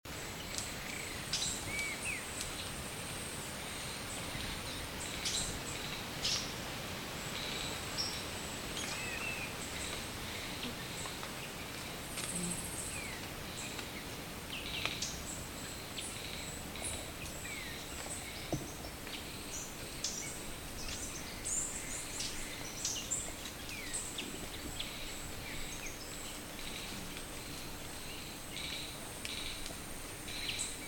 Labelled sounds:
Yellow-crowned Tyrannulet (Tyrannulus elatus)
- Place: PNN Chiribiquete, cunaré- Amú, Colombia
- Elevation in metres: 350
- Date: 2001-01-02